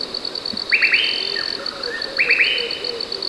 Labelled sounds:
Fülleborn's Boubou (Laniarius fuelleborni)
- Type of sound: song
- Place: Vikongwa camp and general area, Ndundulu, Udzungwa Mts, Tanzania
- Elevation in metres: 1385
- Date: 2018-11-02 08:18